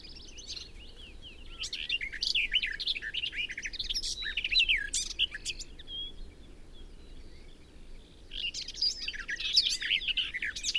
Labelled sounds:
Garden Warbler (Sylvia borin)
- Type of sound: song
- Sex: male
- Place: Ryedale District (near Helperthorpe), North Yorkshire, England, United Kingdom
- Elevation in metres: 80
- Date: 2011-05-18 05:10